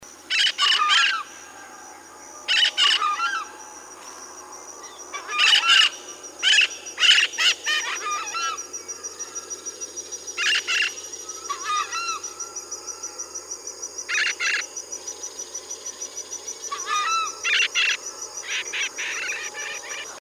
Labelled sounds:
Scaly-headed Parrot (Pionus maximiliani)
- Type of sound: flight call
- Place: Miranda, MS. Refúgio da Ilha, Brazil
- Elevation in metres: 110
- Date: 2013-10-11 16:55
- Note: pasture in cerrado - 2 birds